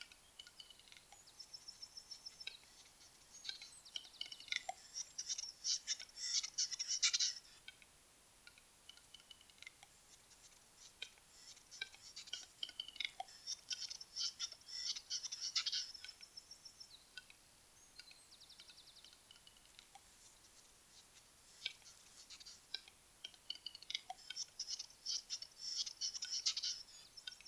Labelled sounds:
Western Capercaillie (Tetrao urogallus)
- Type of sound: song